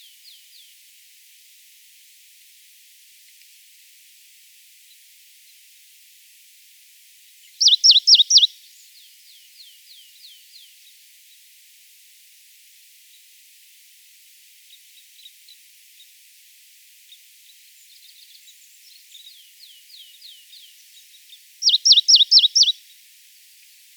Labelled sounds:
Dusky Warbler (Phylloscopus fuscatus)
- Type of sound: song